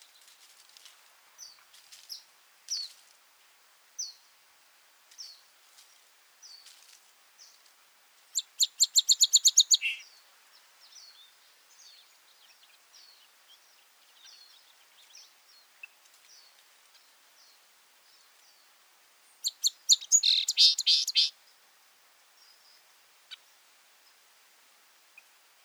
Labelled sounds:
Song Sparrow (Melospiza melodia)
- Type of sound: song